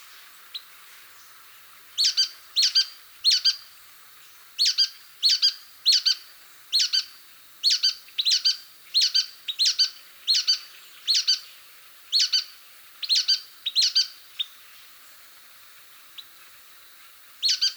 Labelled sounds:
Brown-headed Nuthatch (Sitta pusilla)
- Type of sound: call